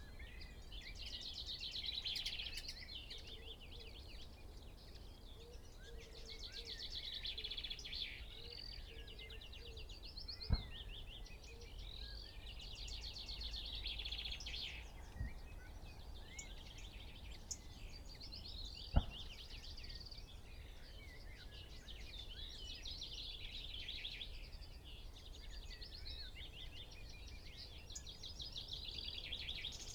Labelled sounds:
Willow Warbler (Phylloscopus trochilus)
- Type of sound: song